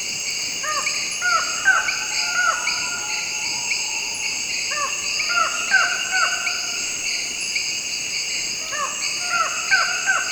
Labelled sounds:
Lined Forest Falcon (Micrastur gilvicollis)
- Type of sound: call